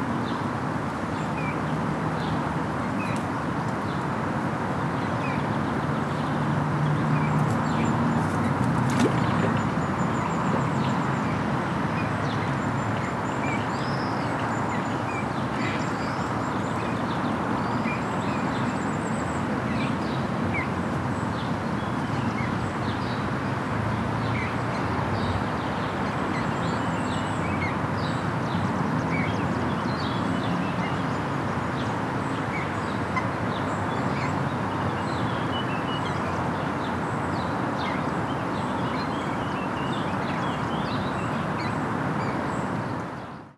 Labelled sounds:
Common Moorhen (Gallinula chloropus)
- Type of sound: call
- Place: Greater Bilbao (near Getxo), Bizkaia, Euskadi, Spain
- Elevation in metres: 10
- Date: 2018-07-07 11:30
- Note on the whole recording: 18 dB/oct HPF on 100 Hz (traffic noise). A pair of common moorhen (or two unrelated individuals) both with small chicks. About three, four each, rummaging among aquatic plants. Sound Devices MixPre 3, AKG C300B+CK98 in a Rode Blimp